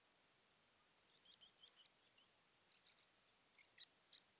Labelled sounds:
Meadow Pipit (Anthus pratensis)
- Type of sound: alarm call
- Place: Baix Ebre (near Riumar), Tarragona, Catalunya, Spain
- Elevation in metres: 0
- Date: 2024-01-01 16:00